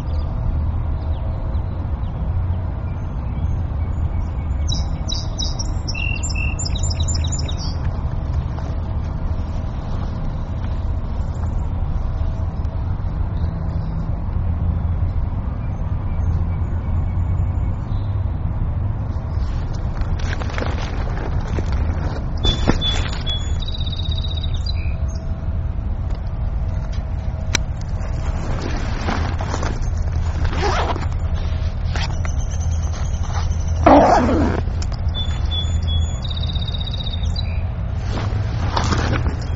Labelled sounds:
Song Sparrow (Melospiza melodia)
- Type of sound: song